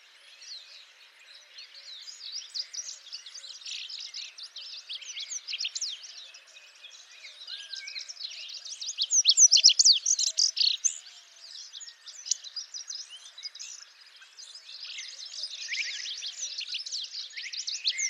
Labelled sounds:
Lazuli Bunting (Passerina amoena)